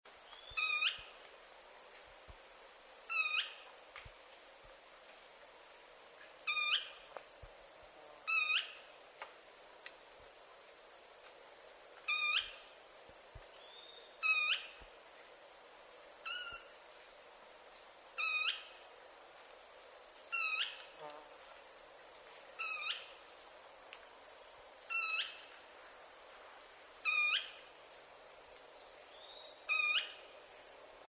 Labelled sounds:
Brownish Twistwing (Cnipodectes subbrunneus)
- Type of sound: song
- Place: Allpahuayo Mishana National Reserve, Peru
- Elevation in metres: 120
- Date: 2011-11-10